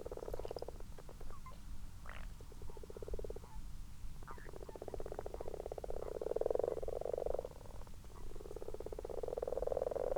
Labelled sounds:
Common Frog (Rana temporaria)
- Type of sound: advertisement call